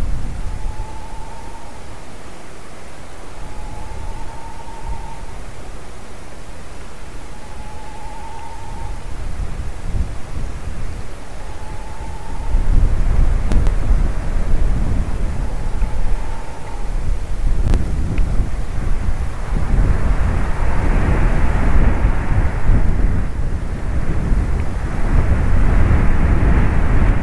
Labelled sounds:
Tawny Owl (Strix aluco)